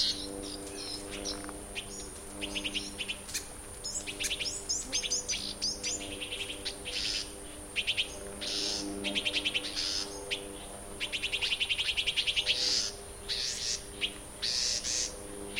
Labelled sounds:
Bewick's Wren (Thryomanes bewickii)